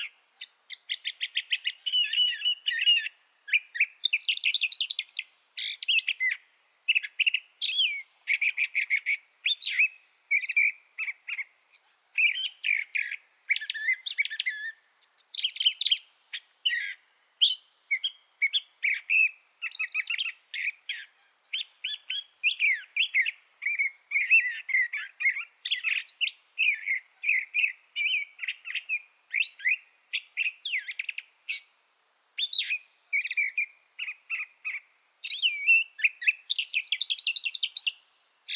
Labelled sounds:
Crissal Thrasher (Toxostoma crissale)
- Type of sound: song